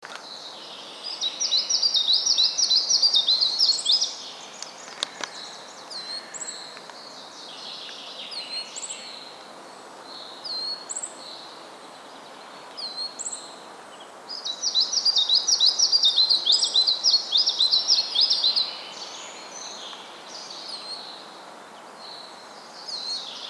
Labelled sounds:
Common Chiffchaff (Phylloscopus collybita)
- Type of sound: song
- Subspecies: tristis
- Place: Berdsk, gorod Berdsk, Novosibirskaya oblast, Russian Federation
- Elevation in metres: 150
- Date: 2003-06-21